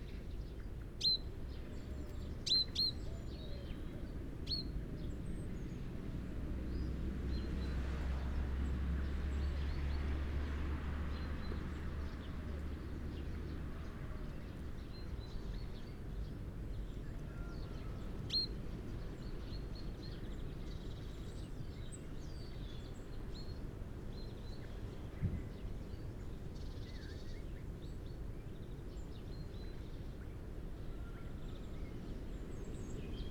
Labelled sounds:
Coal Tit (Periparus ater)
- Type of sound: call